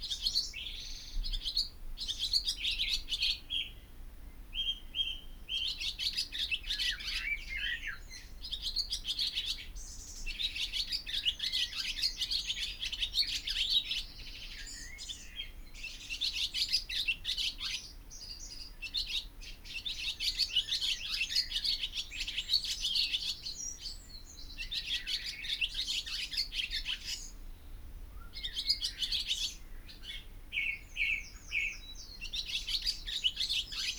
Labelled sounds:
Barn Swallow (Hirundo rustica)
- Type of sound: song